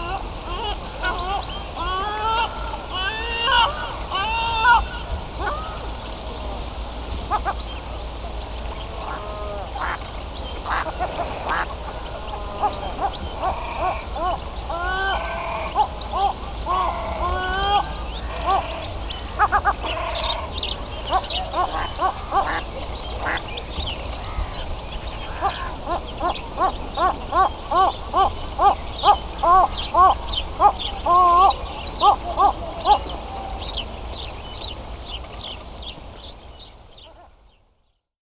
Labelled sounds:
Yellow-legged Gull (Larus michahellis)
- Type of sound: flight call